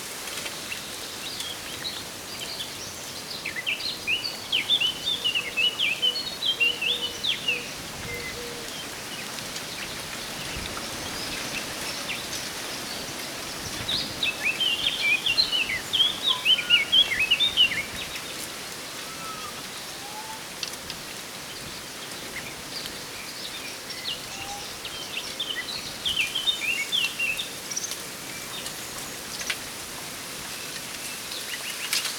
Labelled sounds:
Eurasian Blackcap (Sylvia atricapilla)
- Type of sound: song
- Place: Santa Maria (near Tavira), Tavira, Faro, Portugal
- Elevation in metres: 10
- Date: 2019-05-10 17:54